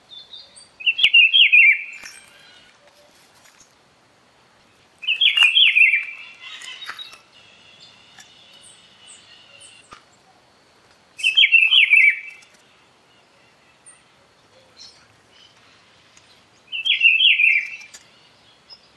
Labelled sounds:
Rufous-browed Peppershrike (Cyclarhis gujanensis)
- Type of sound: song
- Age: adult
- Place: Reserva do Setor Sítio de Recreio Caraíbas-Goiânia, Goiás, Brazil
- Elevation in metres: 750
- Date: 2020-10-05 7:59